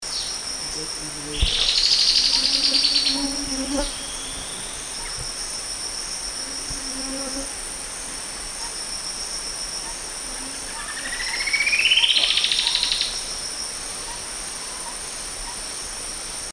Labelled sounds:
Striped Woodcreeper (Xiphorhynchus obsoletus)
- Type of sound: song
- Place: Palestina, Baures, Itenez, Beni Department, Bolivia
- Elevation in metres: 170
- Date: 2019-12-22 17:11